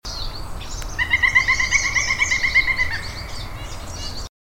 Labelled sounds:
Pileated Woodpecker (Dryocopus pileatus)
- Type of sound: call
- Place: Rocky Point Bird Observatory, Metchosin, Vancouver Island, BC, Canada
- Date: 2012-07-24 08:00